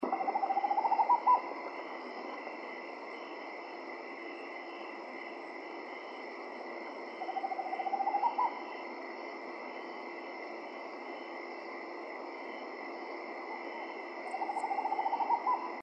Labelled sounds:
Tropical Screech Owl (Megascops choliba)
- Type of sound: song
- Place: Parapetiguasu, Serrania Imboche, Santa Cruz, Bolivia
- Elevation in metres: 1200
- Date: 2004-09-04 22:00